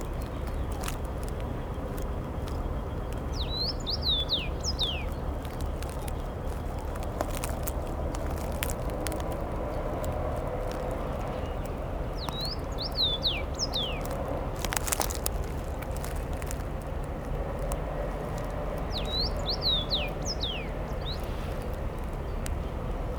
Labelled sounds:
Common Rosefinch (Carpodacus erythrinus)
- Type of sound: song